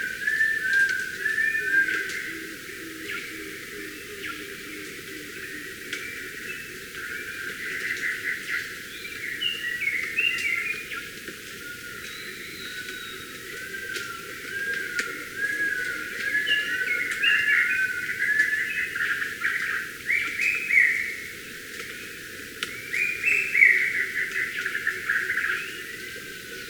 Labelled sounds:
Barred Long-tailed Cuckoo (Cercococcyx montanus)
- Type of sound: song